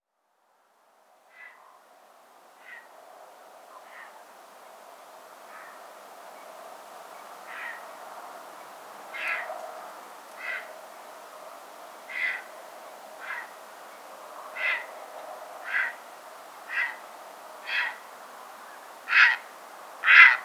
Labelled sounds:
Grey Heron (Ardea cinerea)
- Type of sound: nocturnal flight call
- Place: Ida Gerhard, Netherlands
- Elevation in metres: 10
- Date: 2023-03-06 00:49